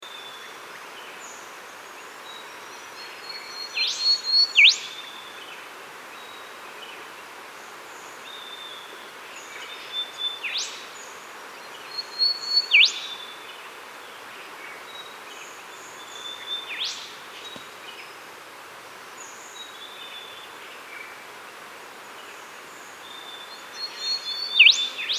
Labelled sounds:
Australian Golden Whistler (Pachycephala pectoralis)
- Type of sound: song
- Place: Forth, Devonport City Council, Tasmania, Australia
- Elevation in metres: 50
- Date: 2019-09-26 08:30